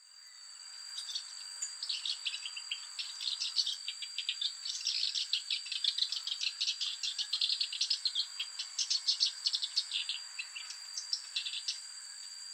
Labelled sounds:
Black-browed Reed Warbler (Acrocephalus bistrigiceps)
- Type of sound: song
- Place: Ban Phonpapao, Vientiane, Vientiane Prefecture, Laos
- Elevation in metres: 170
- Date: 2020-05-07 07:10